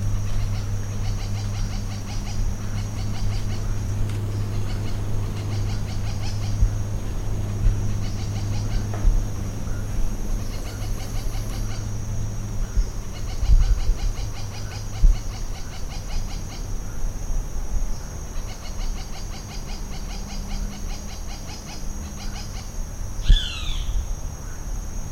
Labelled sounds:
Guayaquil Woodpecker (Campephilus gayaquilensis)
- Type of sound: alarm call